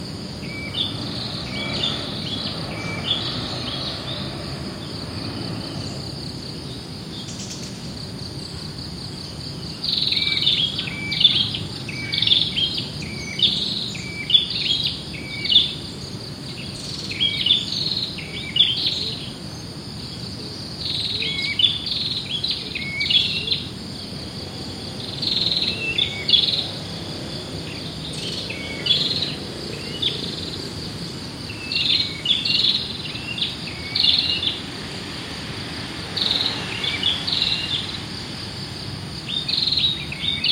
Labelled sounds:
Olive-backed Tailorbird (Orthotomus sepium)
- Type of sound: call
- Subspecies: sepium
- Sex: female, male
- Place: Bogor Botanical Gardens, Bogor, West Java, Indonesia
- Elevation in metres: 280
- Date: 2015-03-30 07:00